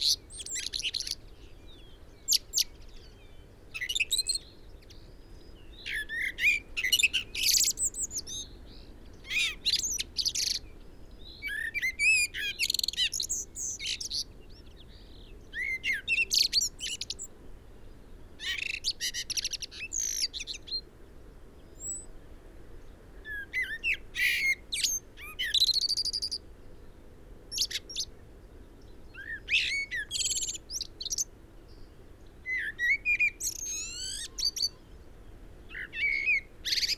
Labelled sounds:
Common Blackbird (Turdus merula)
- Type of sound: song